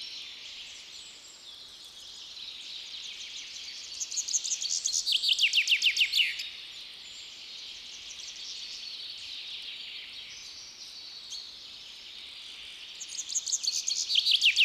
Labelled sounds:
Common Chaffinch (Fringilla coelebs)
- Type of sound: song